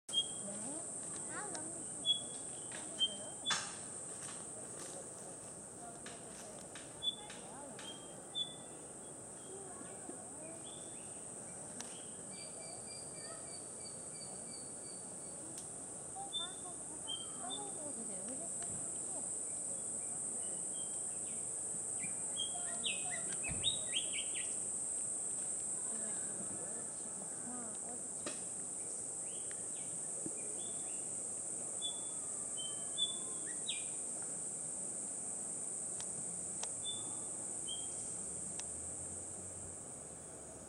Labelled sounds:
Grey Whistler (Pachycephala simplex)
- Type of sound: song
- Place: Goldsborough, Queensland, Australia
- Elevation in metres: 60
- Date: 2014-03-16 12:30
- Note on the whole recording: Audio taken from video, original, unaltered